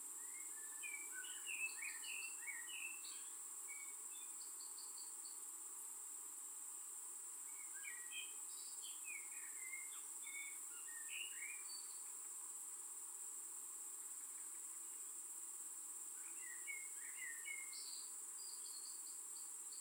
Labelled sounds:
Common Blackbird (Turdus merula)
- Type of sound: song